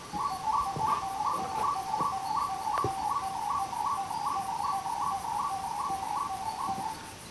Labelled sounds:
Spot-winged Wood Quail (Odontophorus capueira)
- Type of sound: song
- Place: PE Intervales, Ribeirao Grande-SP, São Paulo, Brazil
- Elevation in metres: 950
- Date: 2023-03-11 18:50